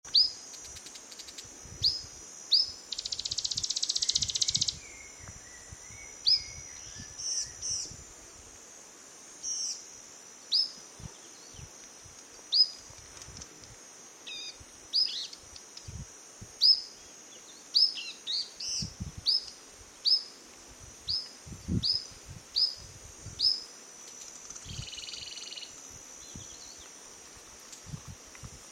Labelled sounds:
Lazy Cisticola (Cisticola aberrans)
- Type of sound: alarm call, call
- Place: Lilongwe, Central Region, Malawi
- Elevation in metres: 1400
- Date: 2019-11-08 12:00